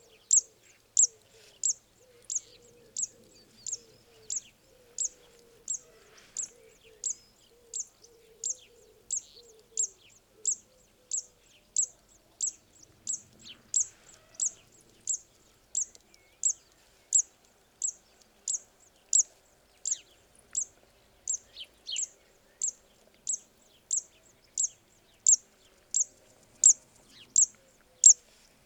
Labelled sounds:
Zitting Cisticola (Cisticola juncidis)
- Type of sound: song